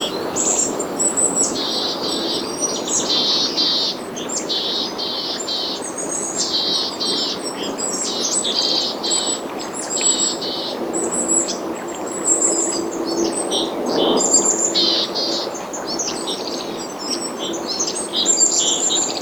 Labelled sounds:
Willow Tit (Poecile montanus)
- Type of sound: call
- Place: h Germany Augsburg - Siebentischwald
- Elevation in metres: 500
- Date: 2012-08-08 08:00